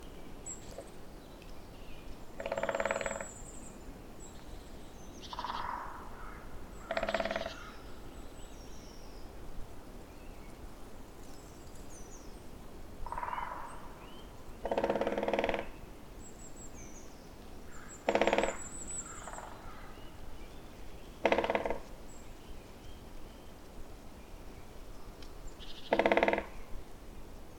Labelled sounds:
Great Spotted Woodpecker (Dendrocopos major)
- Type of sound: drumming
- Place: Arrondissement de Poitiers (near Vouillé), Vienne, Nouvelle-Aquitaine, France
- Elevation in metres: 150
- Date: 2022-02-27 11:30